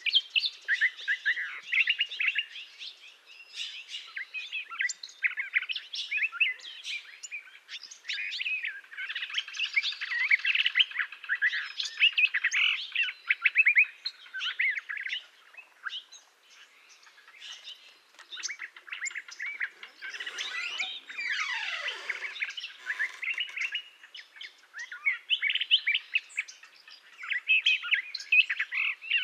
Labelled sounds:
Curve-billed Thrasher (Toxostoma curvirostre)
- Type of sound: song